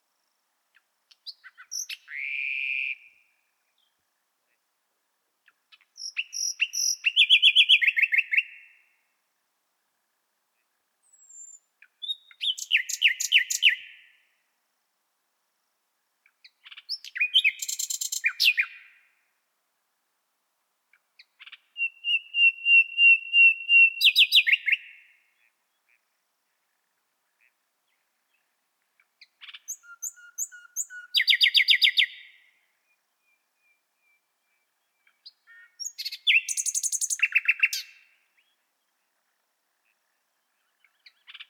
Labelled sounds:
Common Nightingale (Luscinia megarhynchos)
- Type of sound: song